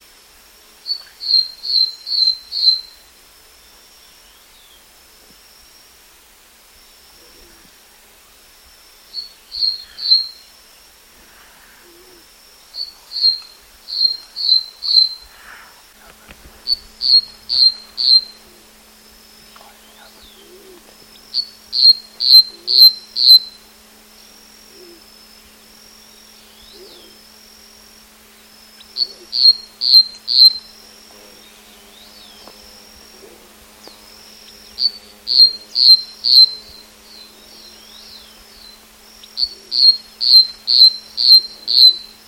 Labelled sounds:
Javan Bush Warbler (Locustella montis)
- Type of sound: song
- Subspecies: timorensis
- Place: Apui, Alor, Indonesia
- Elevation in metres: 1100
- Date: 2014-10-10 10:30